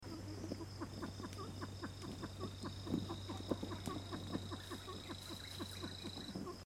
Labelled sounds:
Kalij Pheasant (Lophura leucomelanos)
- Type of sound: call
- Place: Kaeng Krachan National Park, Thailand
- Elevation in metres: 100
- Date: 2017-03-13 09:30
- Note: Male and female came together. Male was calling when ate the grain